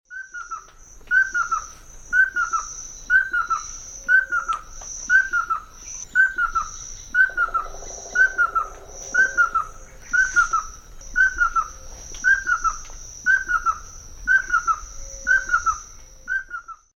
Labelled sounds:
Chestnut-headed Crake (Rufirallus castaneiceps)
- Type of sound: song
- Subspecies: coccineipes
- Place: Sucumbíos: 'Sacha Lodge', n bank Río Napo, Ecuador
- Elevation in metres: 220